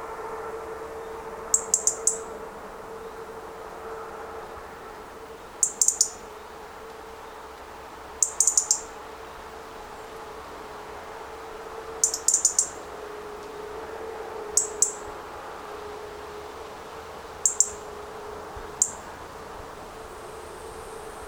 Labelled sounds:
European Robin (Erithacus rubecula)
- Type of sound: alarm call